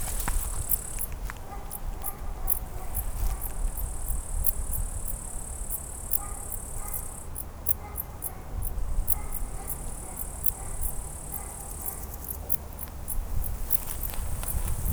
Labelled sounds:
Dark Bush-cricket (Pholidoptera griseoaptera)
- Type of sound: calling song
- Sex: male
- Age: adult
- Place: Cheboksary, Gorod Cheboksary, Chuvashia, Russian Federation
- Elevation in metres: 140
- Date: 2023-08-30 12:30